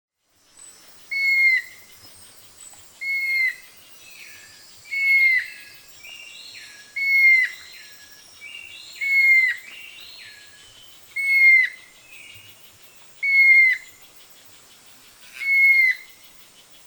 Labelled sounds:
Rufous-crowned Antpitta (Pittasoma rufopileatum)
- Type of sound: song
- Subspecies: rufopileatum
- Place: Playa de Oro, Esmeraldas Province, Ecuador
- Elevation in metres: 250
- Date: 2012-02-24 10:20
- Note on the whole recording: Response to playback. Song from male with female nearby. In dense primary forest on trail opposite the lodge across the river